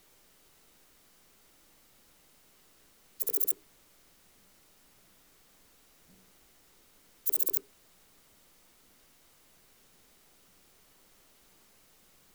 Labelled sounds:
Graceful Bush-cricket (Pachytrachis gracilis)
- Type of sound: calling song